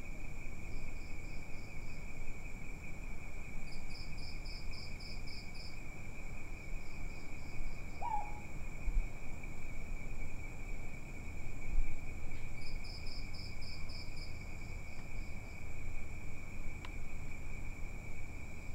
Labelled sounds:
Collared Scops Owl (Otus lettia)
- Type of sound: song